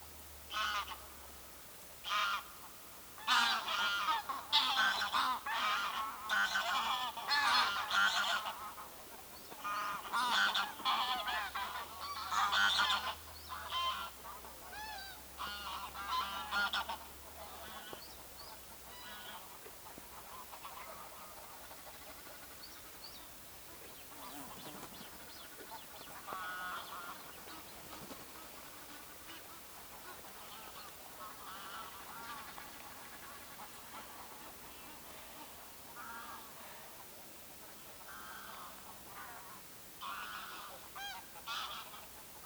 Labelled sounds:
Greylag Goose (Anser anser)
- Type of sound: call
- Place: Suedsee, Laupheim, Biberach, Tübingen, Baden-Württemberg, Germany
- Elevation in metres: 500
- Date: 2023-09-09 15:00